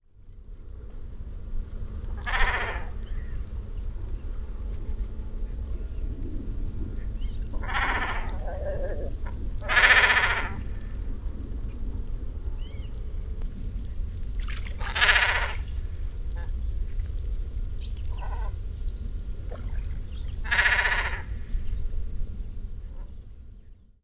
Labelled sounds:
Great Cormorant (Phalacrocorax carbo)
- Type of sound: call
- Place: Embassament d'Utxesa-Secà, Segrià, Catalunya, Spain
- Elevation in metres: 150
- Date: 2019-12-06 14:00